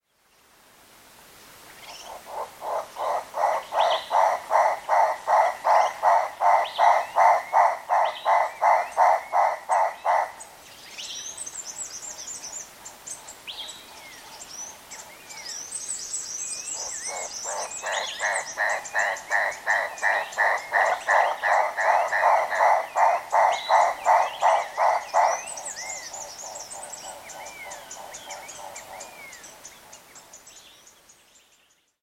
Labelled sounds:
Knysna Turaco (Tauraco corythaix)
- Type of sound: call
- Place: Shaw Park, Bathurst District, Eastern Cape, South Africa
- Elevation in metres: 70
- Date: 2020-06-16 11:03
- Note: Two birds calling from dense riverine bush, answered by another bird further off